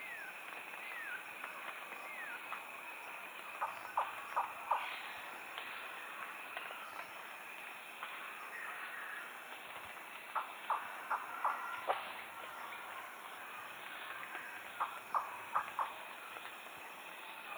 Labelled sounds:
Manu Antbird (Cercomacra manu)